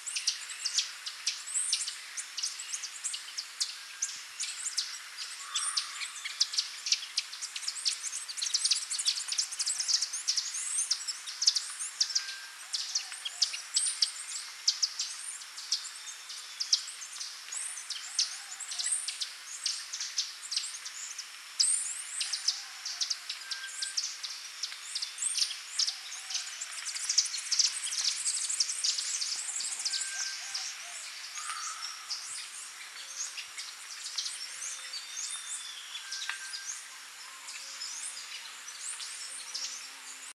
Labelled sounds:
Paradise Tanager (Tangara chilensis)
- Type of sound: call